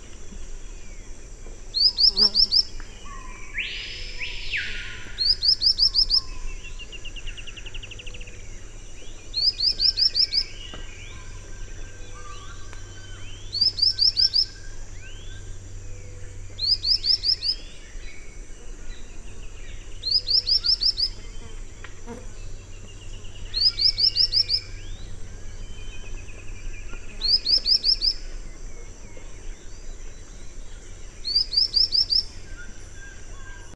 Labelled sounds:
White-lored Tyrannulet (Ornithion inerme)
- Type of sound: song